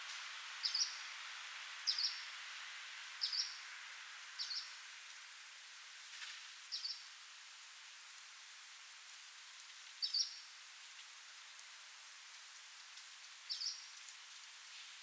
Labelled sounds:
Hume's Leaf Warbler (Phylloscopus humei)
- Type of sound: call
- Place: Milano, Città Metropolitana di Milano, Lombardia, Italy
- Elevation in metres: 130
- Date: 2023-12-08 08:30